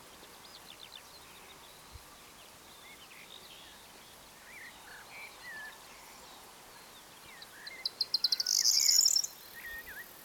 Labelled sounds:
Corn Bunting (Emberiza calandra)
- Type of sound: song